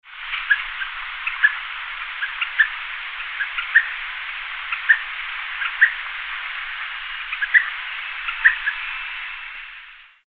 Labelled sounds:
Shear-tailed Grey Tyrant (Muscipipra vetula)
- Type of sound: song
- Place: PN Itatiaia-Casa das Pedras, Rio de Janeiro, Brazil
- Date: 2004-02-20